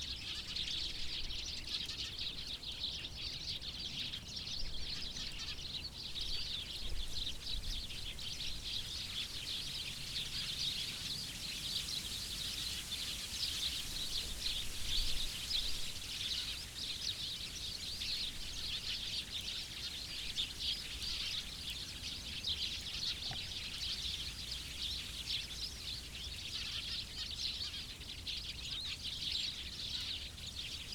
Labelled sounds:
Eurasian Tree Sparrow (Passer montanus)
- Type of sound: call